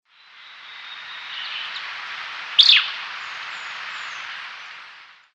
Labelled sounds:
Scalloped Woodcreeper (Lepidocolaptes falcinellus)
- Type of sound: call
- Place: PP Mocona, Misiones, Argentina
- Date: 2001-10-09